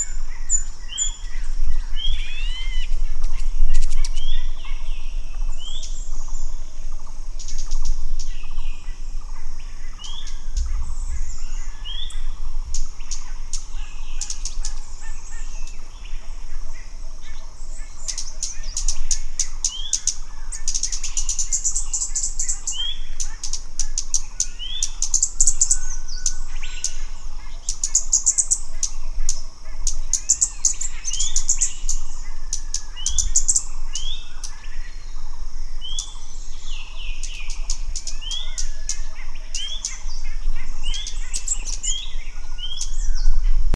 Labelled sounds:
Scarlet-backed Flowerpecker (Dicaeum cruentatum)
- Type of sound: call